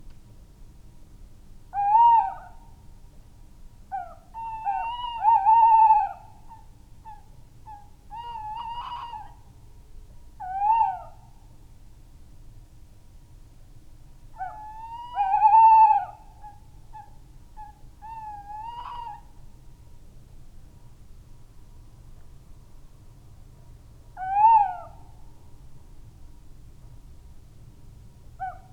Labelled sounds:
Tawny Owl (Strix aluco)
- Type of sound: song
- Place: Ryedale District, (near Helperthorpe), North Yorkshire, England, United Kingdom
- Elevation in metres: 70
- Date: 2019-05-16 00:05